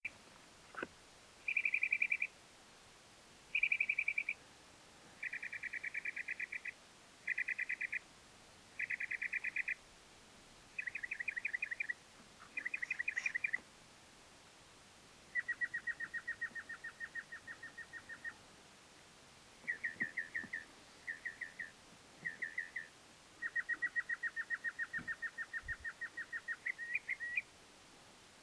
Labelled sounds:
Northern Mockingbird (Mimus polyglottos)
- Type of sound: song
- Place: Beaver Dam Slope, Washington County, Utah, United States
- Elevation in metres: 1100
- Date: 2013-05-10 00:30
- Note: Individual singing in the dead of night